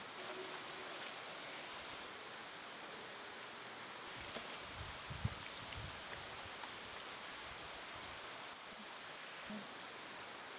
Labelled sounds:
Buff-throated Saltator (Saltator maximus)
- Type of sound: call
- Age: adult
- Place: Cristianópolis, Fazenda Marco Polo - Goiás, Brazil
- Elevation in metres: 800
- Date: 2022-07-09 10:37